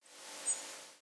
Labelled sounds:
European Robin (Erithacus rubecula)
- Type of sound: nocturnal flight call
- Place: Cordes-sur-Ciel, Tarn, Occitanie, France
- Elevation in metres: 280
- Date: 2021-03-12 00:20